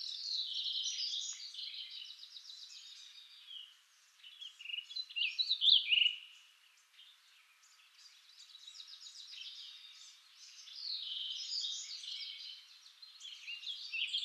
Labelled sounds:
Warbling Vireo (Vireo gilvus)
- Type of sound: song